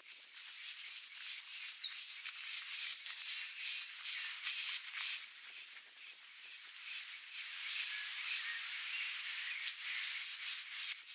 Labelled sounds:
Orange-headed Tanager (Thlypopsis sordida)
- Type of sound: song